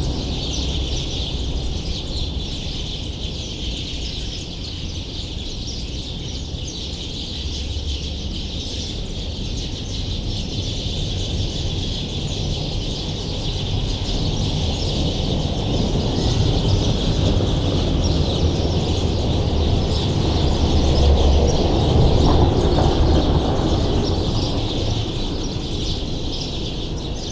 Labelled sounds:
House Sparrow (Passer domesticus)
- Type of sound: song